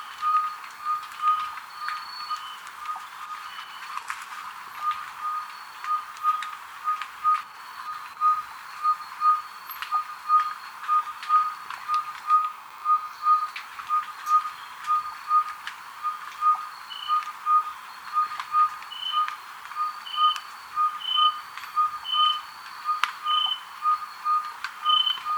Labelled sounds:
Cloud-forest Pygmy Owl (Glaucidium nubicola)
- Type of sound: song